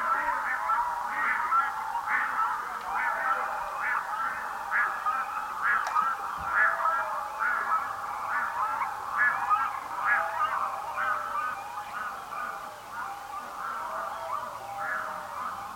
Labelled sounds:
Red-throated Loon (Gavia stellata)